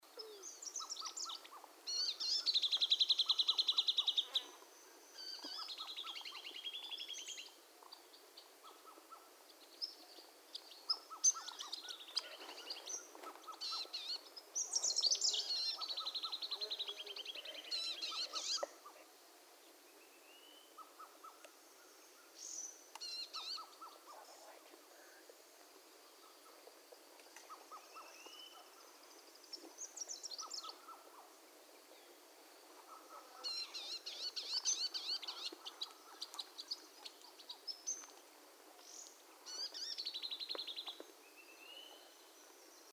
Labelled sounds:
Souimanga Sunbird (Cinnyris sovimanga)
- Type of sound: call, song
- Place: La Table, E of Toliara, Toliara Prov., Madagascar
- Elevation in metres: 100
- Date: 2008-11-24 06:45
- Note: Natural calls (various types), and jumbled song from several males